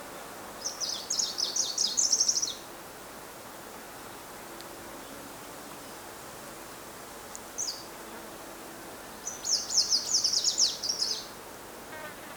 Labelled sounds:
Greenish Warbler (Phylloscopus trochiloides)